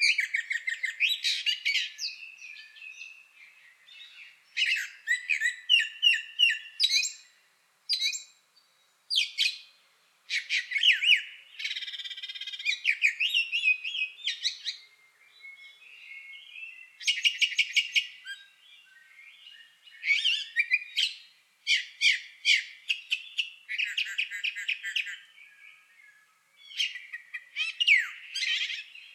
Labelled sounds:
Chinese Blackbird (Turdus mandarinus)